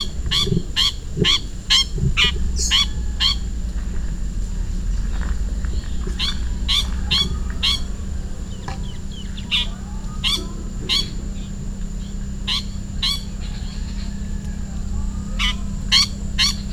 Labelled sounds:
Altamira Oriole (Icterus gularis)
- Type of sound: call
- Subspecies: gularis
- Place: Salto de Agua, Pijijiapan, Chiapas, Mexico
- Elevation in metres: 10
- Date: 2018-09-05 13:00